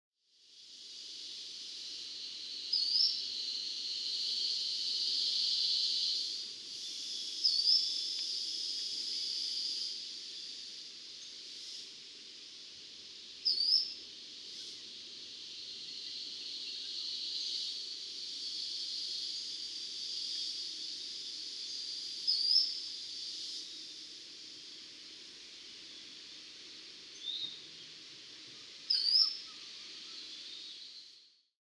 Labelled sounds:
Ochre-lored Flatbill (Tolmomyias flaviventris)
- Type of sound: song
- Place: Peperpot, Commewijne, Suriname
- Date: 2007-03-14